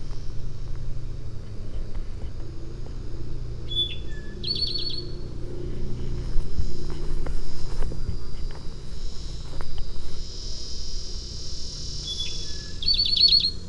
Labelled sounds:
Eastern Towhee (Pipilo erythrophthalmus)
- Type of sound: song